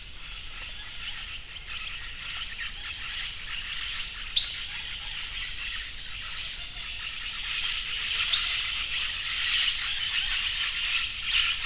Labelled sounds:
Blue-headed Parrot (Pionus menstruus)